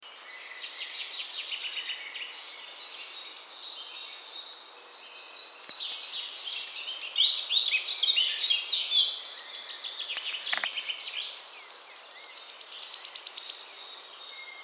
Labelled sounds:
Wood Warbler (Phylloscopus sibilatrix)
- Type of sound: call, song
- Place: Dwingelderveld, Drenthe, Netherlands
- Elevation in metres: 5
- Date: 2009-04-28